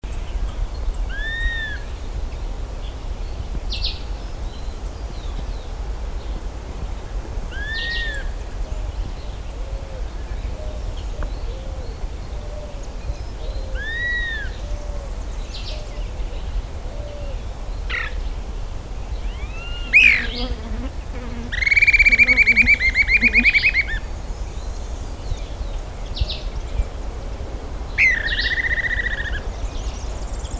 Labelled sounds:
Swainson's Flycatcher (Myiarchus swainsoni)
- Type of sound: call, calls
- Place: Santiago del Estero: Destacamento El Guayacán, PN Copo, Argentina
- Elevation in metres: 180
- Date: 2021-11-14 11:57